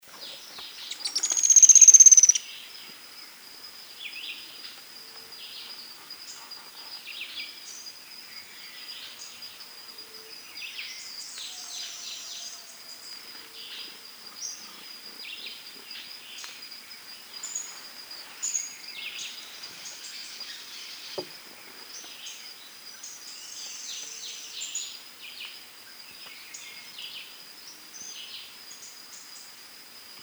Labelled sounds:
Spotted Piculet (Picumnus pygmaeus)
- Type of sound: call, song
- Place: Cavernas do Peruaçu National Park, Brazil
- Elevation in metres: 800
- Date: 1999-12-21 07:33
- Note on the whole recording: trail with forest on one side and caatinga on other